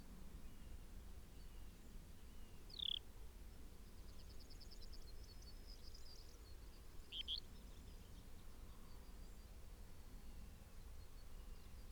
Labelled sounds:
Eurasian Skylark (Alauda arvensis)
- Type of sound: call, flight call
- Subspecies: arvensis
- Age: adult
- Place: Ryedale District (near Helperthorpe), North Yorkshire, England, United Kingdom
- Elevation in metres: 90
- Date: 2021-07-20 06:29
- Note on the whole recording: Skylark call ... trill ... dpa 4060s in parabolic to MixPre3 ... not edited ... background noise